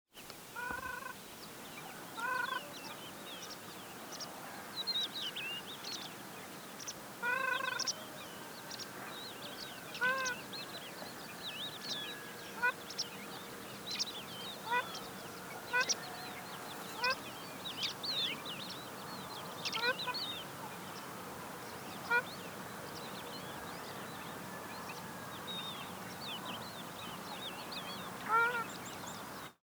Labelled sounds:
Ruddy Shelduck (Tadorna ferruginea)
- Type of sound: call
- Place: Barrage al Mansour, Ouarzazate, Morocco
- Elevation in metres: 1100
- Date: 2014-03-09 8:30
- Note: Sole individual flying over